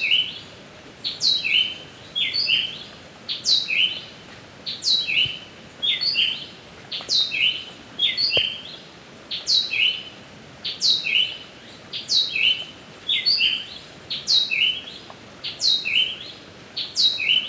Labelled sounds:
Grey-breasted Wood Wren (Henicorhina leucophrys)
- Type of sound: song